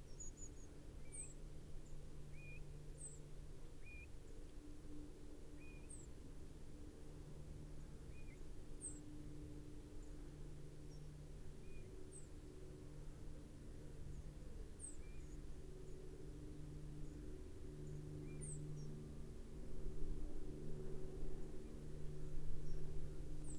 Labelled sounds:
European Golden Plover (Pluvialis apricaria)
- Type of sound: call